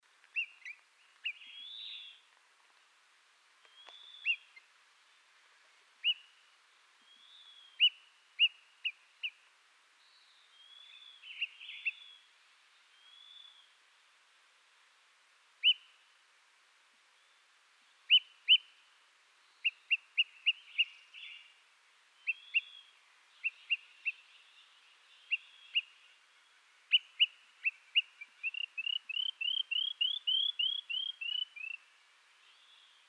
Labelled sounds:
Greater Pewee (Contopus pertinax)
- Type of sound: call, flight song
- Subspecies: pertinax
- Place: Rucker Canyon, Chiricahua Mountains, United States
- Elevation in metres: 1800
- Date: 2016-05-29 07:09
- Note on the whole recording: flight song (rarely observed by me) from about 1:22 to 1:44, a relatively level figure-eight loop out and back with slow, shallow wing beats interspersed with short glides and a bit of tail flare, giving unusual calls as well as a couple of Jose Marias in flight; from a 20m dead top of a tall conifer as a perch before and after; some good high trills after 1:06; individual No 3 recorded today, 2nd recording